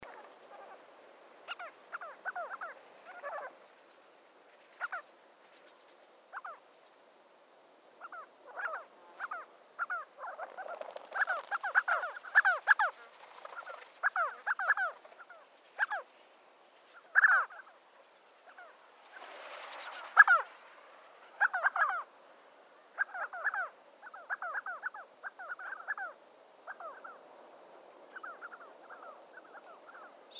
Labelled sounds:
Spotted Sandgrouse (Pterocles senegallus)
- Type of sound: call, flight call
- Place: N Erg Chebbi, Tisserdmine, Errachidia Province, Drâa-Tafilalet, Morocco
- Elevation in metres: 750
- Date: 2022-12-09 16:57